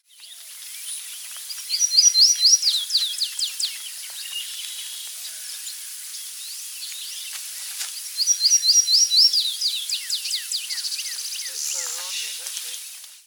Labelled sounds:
Morelet's Seedeater (Sporophila morelleti)
- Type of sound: song
- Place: Valley Land Fund bird feeding site near Rio Bravo, Salineno, Starr County, Texas, United States
- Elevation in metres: 80
- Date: 2017-03-27 14:00
- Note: High-pass filter and amplification used; human voices edited out. Bird was eye level in cane, clearly visible. Could have been a first year male: buffy overall with dark cap and wings, not the sharp black-and-white birds we sometimes see here. Another bird (female?) was present